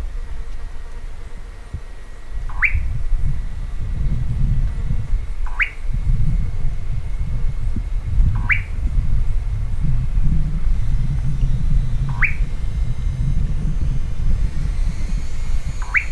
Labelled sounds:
Whiskered Wren (Pheugopedius mystacalis)
- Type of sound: call